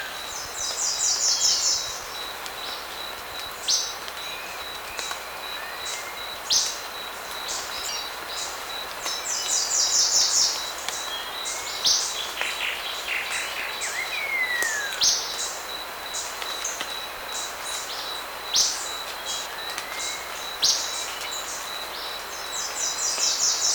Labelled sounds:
Slate-throated Whitestart (Myioborus miniatus)
- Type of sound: song
- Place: Parque Regional Barbas-Bremen, Filandia, Quindio. Sector Barbas, Colombia
- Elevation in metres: 1900
- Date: 2007-12-02 11:15
- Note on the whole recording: OHM12B 0005. En bandada mixta en dosel